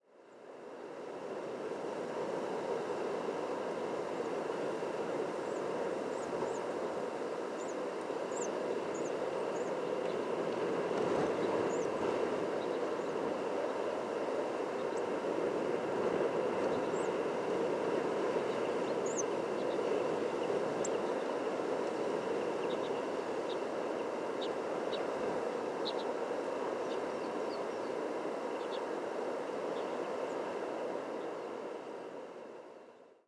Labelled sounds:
Hawfinch (Coccothraustes coccothraustes)
- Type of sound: call, flight call
- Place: Landsort, Nynäshamn Municipality, Stockholms län, Sweden
- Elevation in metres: 10
- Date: 2023-10-16 07:30